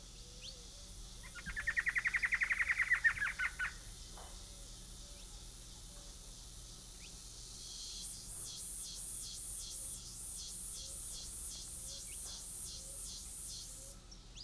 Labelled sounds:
Large-billed Antwren (Herpsilochmus longirostris)
- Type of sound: duet, song
- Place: Reserva do Setor Sítio de Recreio Caraíbas-Goiânia, Goiás, Brazil
- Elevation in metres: 750
- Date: 2023-10-16 8:43